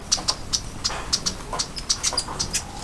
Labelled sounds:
Many-spotted Hummingbird (Taphrospilus hypostictus)
- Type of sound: call
- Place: Wildsumaco, 5km NW Guagua Sumaco, Napo, Ecuador
- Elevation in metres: 1400
- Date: 2011-07-21 14:00